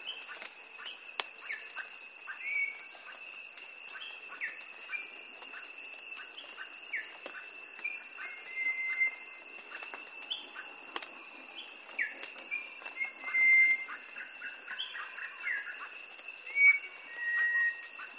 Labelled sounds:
Brown Illadopsis (Illadopsis fulvescens)
- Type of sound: song